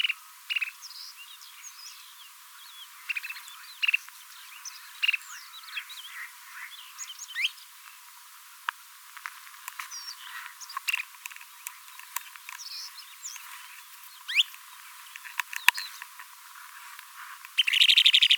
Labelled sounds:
Kentish Plover (Charadrius alexandrinus)
- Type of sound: call